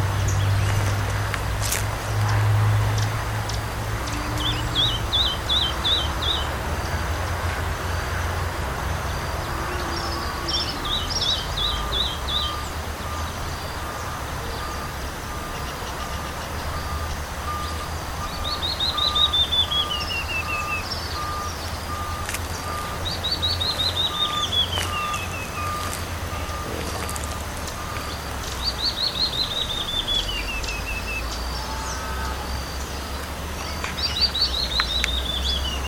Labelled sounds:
Masked Gnatcatcher (Polioptila dumicola)
- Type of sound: song